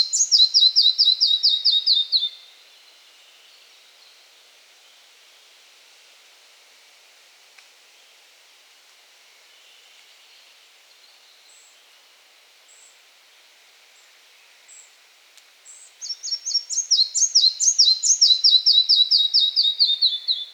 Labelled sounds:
Red-breasted Flycatcher (Ficedula parva)
- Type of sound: song